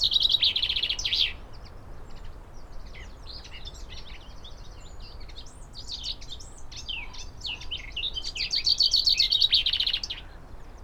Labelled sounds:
Common Chaffinch (Fringilla coelebs)